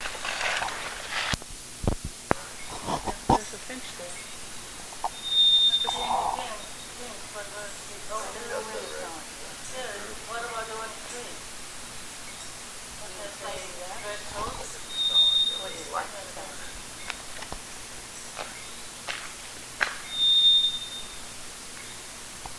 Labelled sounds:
Rufous-throated Solitaire (Myadestes genibarbis)
- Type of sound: call
- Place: Quilesse Forest Reserve, east of Soufriere, St. Lucia, St Lucia
- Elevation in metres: 300
- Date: 1994-04-24